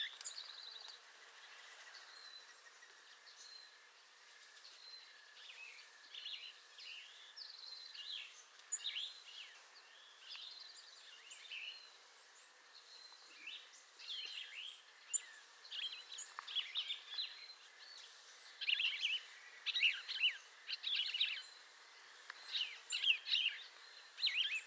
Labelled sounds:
Plumbeous Vireo (Vireo plumbeus)
- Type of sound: song